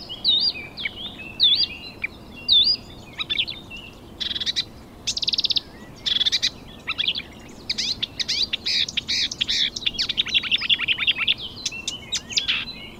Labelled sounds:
Marsh Warbler (Acrocephalus palustris)
- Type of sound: song